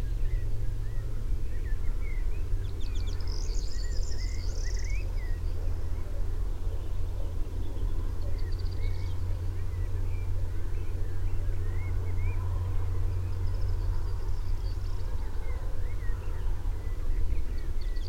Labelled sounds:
Common Quail (Coturnix coturnix)
- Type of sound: call